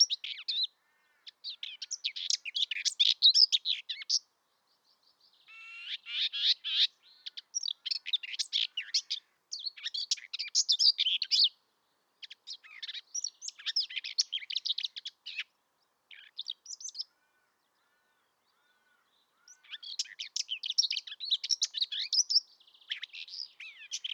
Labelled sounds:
Common Whitethroat (Curruca communis)
- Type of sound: song